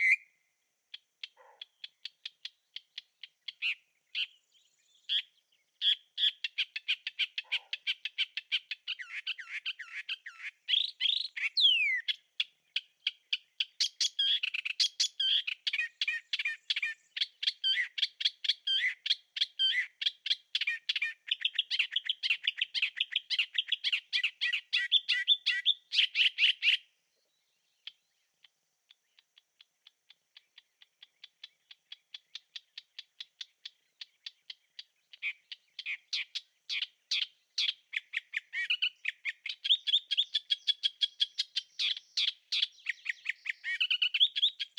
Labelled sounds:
Thick-billed Warbler (Arundinax aedon)
- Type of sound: song